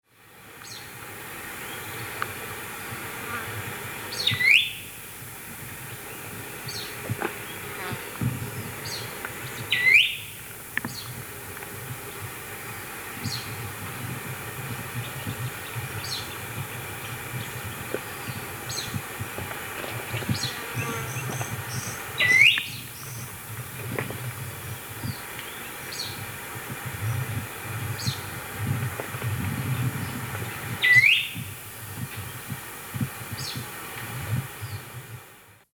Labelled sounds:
Black-striped Woodcreeper (Xiphorhynchus lachrymosus)
- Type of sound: call
- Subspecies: lachrymosus
- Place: Esmeraldas: Río Mataje road, Ecuador
- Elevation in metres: 130
- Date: 1997-02-22 12:00